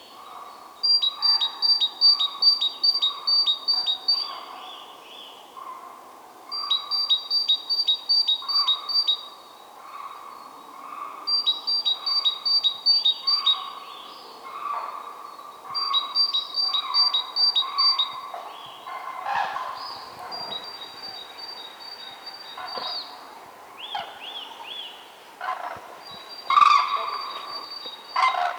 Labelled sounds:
Great Tit (Parus major)
- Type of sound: song
- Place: Lachaussée, Meuse, Grand Est, France
- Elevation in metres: 220
- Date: 2019-02-17 09:00